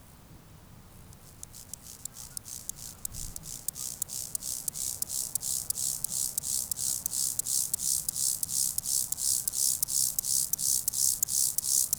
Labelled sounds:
Chorthippus mollis
- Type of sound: calling song
- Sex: male
- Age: adult
- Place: Kennemerduinen, Netherlands
- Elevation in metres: 5
- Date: 1992-08-15
- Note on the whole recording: vliegtuigen + wind, op 0.04+1.08